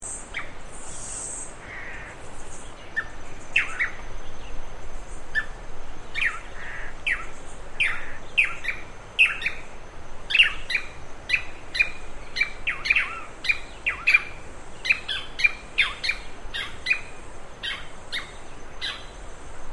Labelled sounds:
Blue Manakin (Chiroxiphia caudata)
- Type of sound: call
- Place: Reserva Ecológica de Guapi Açu (REGUA), RJ, Brazil
- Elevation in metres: 300
- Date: 2011-11-25 12:00
- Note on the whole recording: Extended cut of natural sounds at a presumed lek site. This exchange was recorded in the same session as XC131333, but about a minute later. Recorded from the Green Trail that heads into the higher hills of the reserve